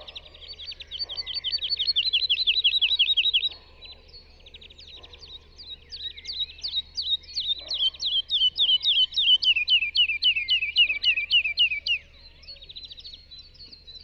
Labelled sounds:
Woodlark (Lullula arborea)
- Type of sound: song